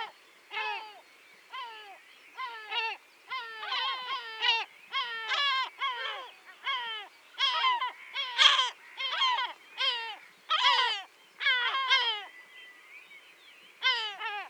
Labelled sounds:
Yellow-legged Gull (Larus michahellis)